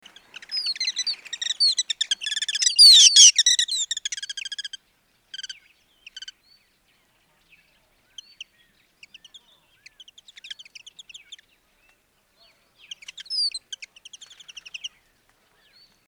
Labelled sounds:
Rufous Chatterer (Argya rubiginosa)
- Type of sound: call
- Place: Afar Plains, Ethiopia
- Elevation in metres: 950
- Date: 2014-12-22 07:30
- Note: song and calls from the same group as in XC209977, in response to playback